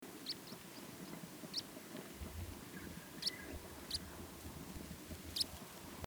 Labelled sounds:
Meadow Pipit (Anthus pratensis)
- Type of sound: flight call
- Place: Gmina Urszulin, Włodawa County, Lublin Voivodeship, Poland
- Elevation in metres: 160
- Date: 2013-10-12 16:56
- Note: bird with call type low "V" or flipped "Z" on night roosting place